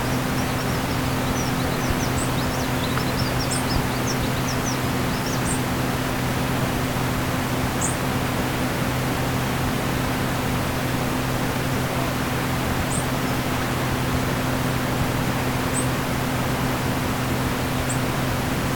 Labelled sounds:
Scarlet-bellied Mountain Tanager (Anisognathus igniventris)
- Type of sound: call
- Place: Reserva Pasachoa, Pichincha, Ecuador
- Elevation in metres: 3250
- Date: 1991-02-17